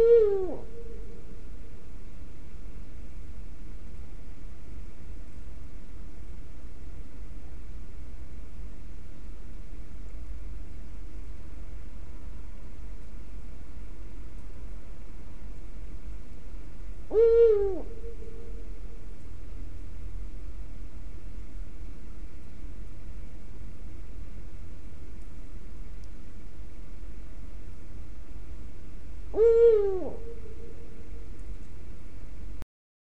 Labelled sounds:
Eurasian Eagle-Owl (Bubo bubo)
- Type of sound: song